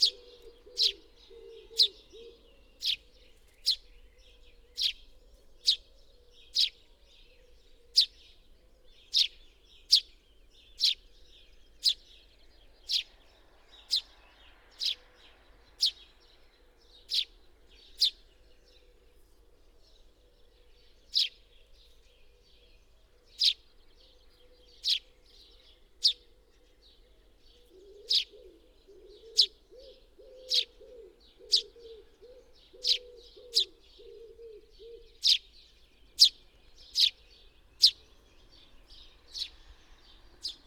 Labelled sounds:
Eurasian Tree Sparrow (Passer montanus)
- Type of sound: call
- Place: Ryedale District (near Helperthorpe), North Yorkshire, England, United Kingdom
- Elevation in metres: 80
- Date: 2015-06-12 04:41
- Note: Tree sparrow calls soundscape ... not filtered ... parabolic